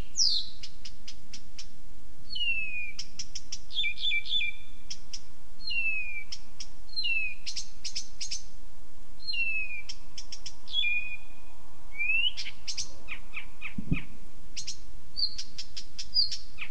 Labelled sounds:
Blyth's Reed Warbler (Acrocephalus dumetorum)
- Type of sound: song